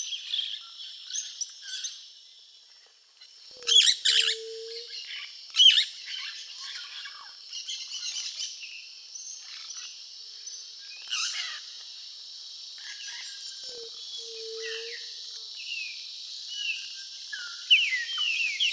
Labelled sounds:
Boat-billed Flycatcher (Megarynchus pitangua)
- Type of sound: call